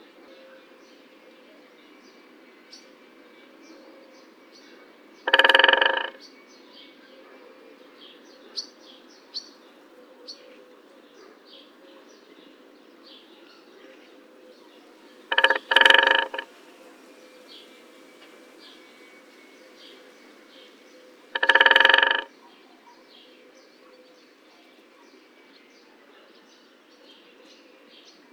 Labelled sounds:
Syrian Woodpecker (Dendrocopos syriacus)